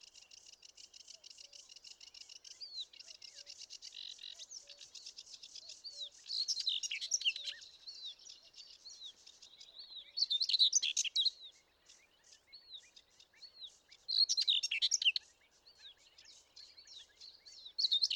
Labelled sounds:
Common Whitethroat (Curruca communis)
- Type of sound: song